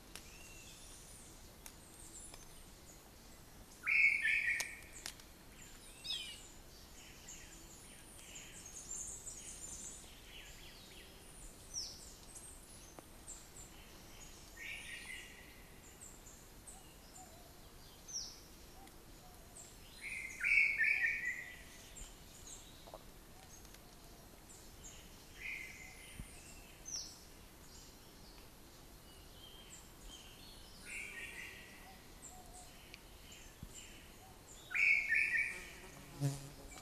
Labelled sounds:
Brown Tinamou (Crypturellus obsoletus)
- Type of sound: song